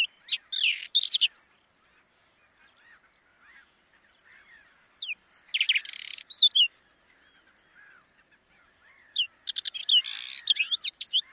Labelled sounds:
Whinchat (Saxicola rubetra)